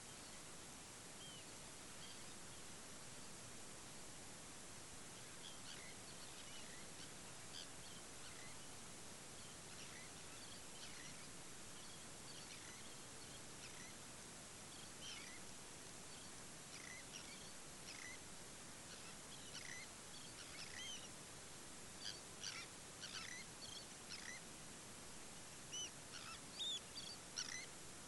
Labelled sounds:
Sandwich Tern (Thalasseus sandvicensis)
- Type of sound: nocturnal flight call
- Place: Ballycotton, County Cork, Ireland
- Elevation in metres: 0
- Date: 2022-07-26 02:00